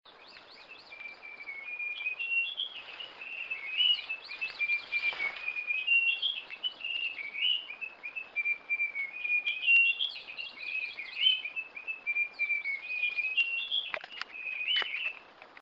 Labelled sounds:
Russet-crowned Warbler (Myiothlypis coronata)
- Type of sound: song
- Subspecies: orientalis
- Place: Parque Nacional Podocarpus, San Francisco, Zamora Chinchipe, Ecuador
- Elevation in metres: 2140
- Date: 2010-03-02 06:20